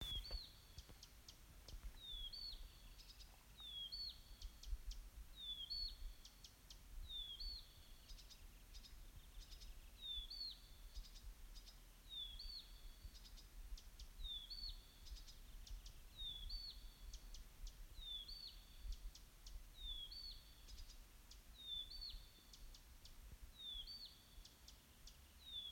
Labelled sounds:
Blyth's Reed Warbler (Acrocephalus dumetorum)
- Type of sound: song
- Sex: male
- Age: adult
- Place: Mora Municipality, Dalarnas län, Sweden
- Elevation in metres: 280
- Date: 2020-06-27 01:57